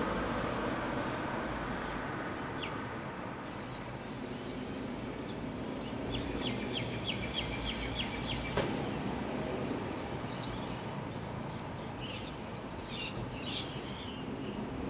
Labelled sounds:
Common Myna (Acridotheres tristis)